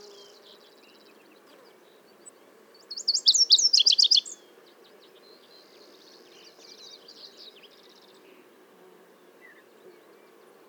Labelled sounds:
Lazuli Bunting (Passerina amoena)
- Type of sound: song